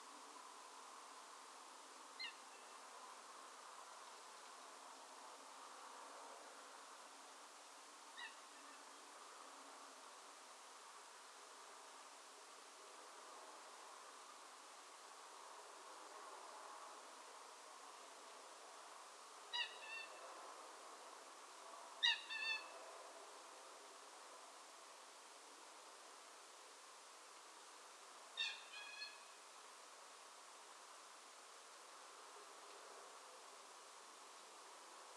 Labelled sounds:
Eurasian Coot (Fulica atra)
- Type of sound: nocturnal flight call
- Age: adult
- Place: Ireland (near Upper Rathduff), Cork, County Cork, Ireland
- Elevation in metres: 160
- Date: 2021-05-13 11:30